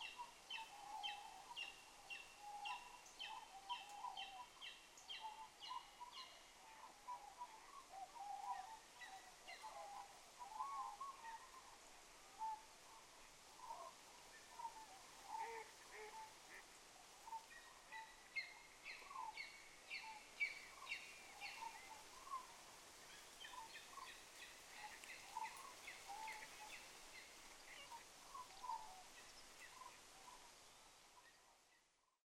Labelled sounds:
Greater Spotted Eagle (Clanga clanga)
- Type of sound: call